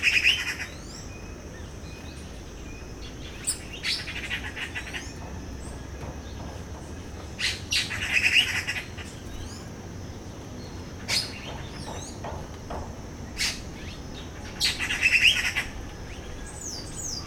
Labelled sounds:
Black-headed Saltator (Saltator atriceps)